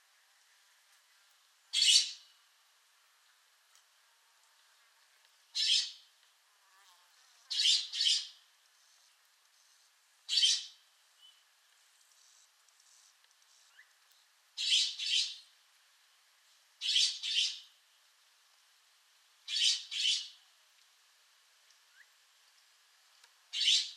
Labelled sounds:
Woodhouse's Scrub Jay (Aphelocoma woodhouseii)